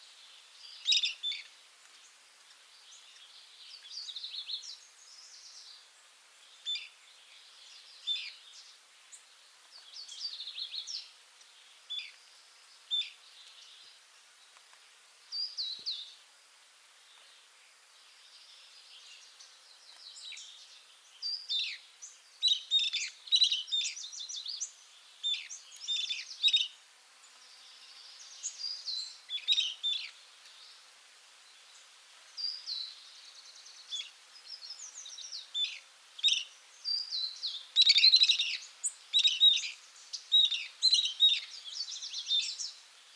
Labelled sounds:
Northern Beardless Tyrannulet (Camptostoma imberbe)
- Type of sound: call